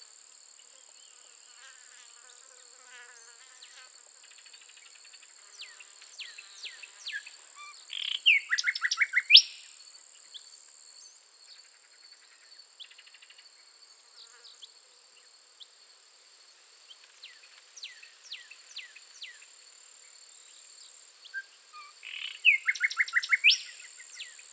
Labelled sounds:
Sinaloa Wren (Thryophilus sinaloa)
- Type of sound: song